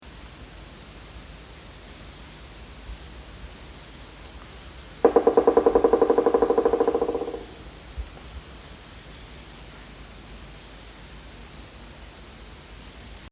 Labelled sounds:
White-bellied Woodpecker (Dryocopus javensis)
- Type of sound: drumming
- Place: Doi Inthanon, Thailand
- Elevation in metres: 500